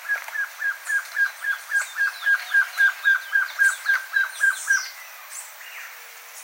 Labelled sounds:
Gartered Trogon (Trogon caligatus)
- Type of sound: song
- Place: Bahía Drake, Puntarenas, Costa Rica
- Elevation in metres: 40
- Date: 2020-01-23 08:00